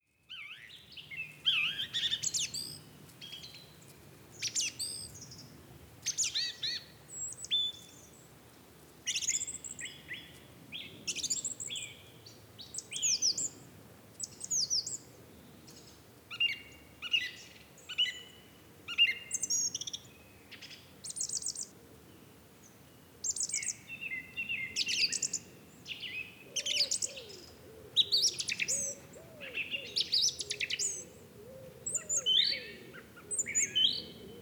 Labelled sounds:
Song Thrush (Turdus philomelos)
- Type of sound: song
- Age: adult
- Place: Naturpark Stromberg-Heuchelberg, Baden-Württemberg, Germany
- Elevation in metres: 280
- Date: 2020-03-15 16:40
- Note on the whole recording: Perched in a patch of young Fir forest surrounded by deciduous and coniferous forest. High-pass filter 75 Hz 48 dB, 400 Hz 6 dB. Cut out some wind noise